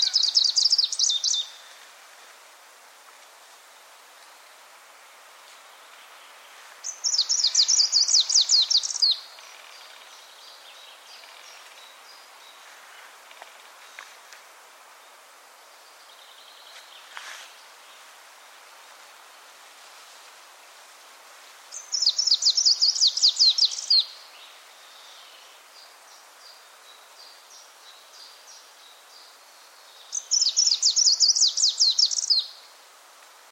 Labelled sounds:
Greenish Warbler (Phylloscopus trochiloides)
- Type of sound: song